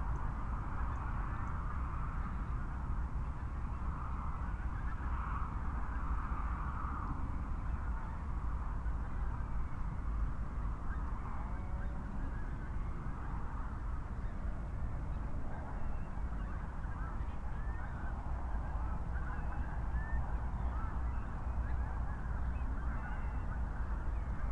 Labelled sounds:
Pink-footed Goose (Anser brachyrhynchus)